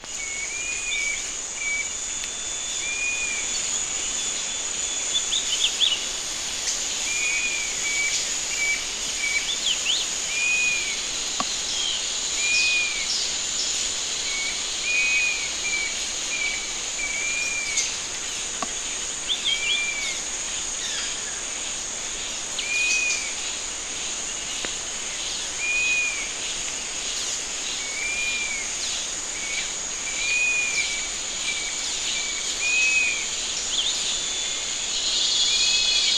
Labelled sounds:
Sclater's Antwren (Myrmotherula sclateri)
- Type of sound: song
- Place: Rio Cristalino Jungle Lodge, Mato Grosso, Brazil
- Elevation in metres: 200
- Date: 2005-07-25 10:30
- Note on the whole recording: ID certainty 100%. (Archiv. tape 375 side A track 37 seq. A)